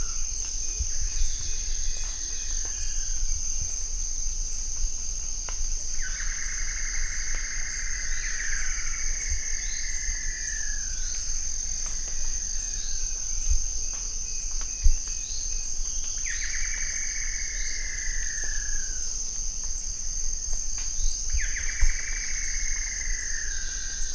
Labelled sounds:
Common Paradise Kingfisher (Tanysiptera galatea)
- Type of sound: song
- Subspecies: obiensis
- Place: Obi, Indonesia
- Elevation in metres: 30
- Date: 2016-10-01